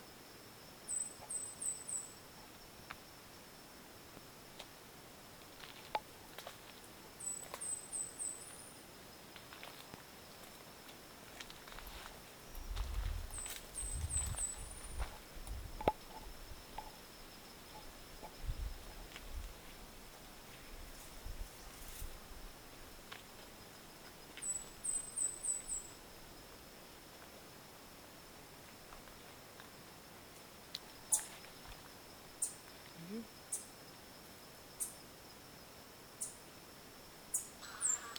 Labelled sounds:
Sao Francisco Sparrow (Arremon franciscanus)
- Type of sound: song